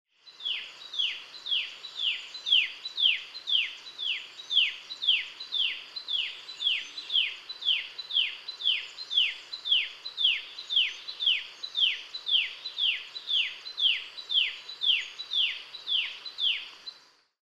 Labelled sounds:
Temminck's Babbler (Pellorneum pyrrogenys)
- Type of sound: song
- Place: Area around Rafflesia Centre, Crocker Range, Sabah, Borneo, Malaysia
- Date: 2017-02-02 06:30